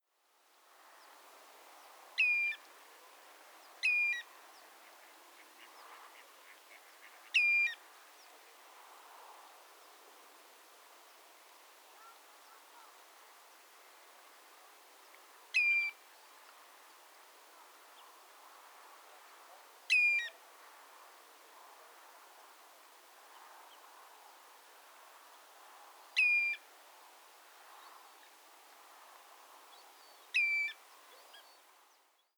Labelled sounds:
Common Redshank (Tringa totanus)
- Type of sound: call
- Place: Gmina Rydzyna (near Dąbcze), leszczyński, wielkopolskie, Poland
- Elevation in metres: 90
- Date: 2020-08-14 18:50
- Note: Water reservoir, high pass filter 1500 Hz 6 dB, ZOOM H1n